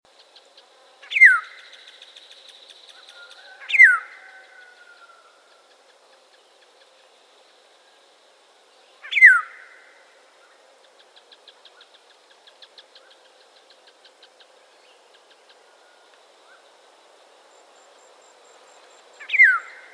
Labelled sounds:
Black-headed Oriole (Oriolus larvatus)
- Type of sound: song
- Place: Ecoboma Lodge, Manyara Region, Tanzania
- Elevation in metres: 950
- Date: 2017-11-02 07:26